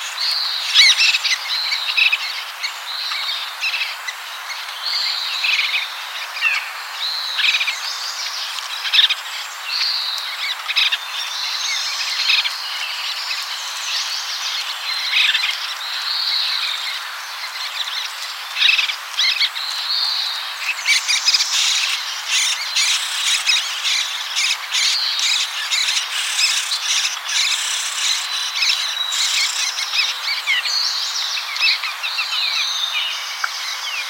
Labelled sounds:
White-breasted Nuthatch (Sitta carolinensis)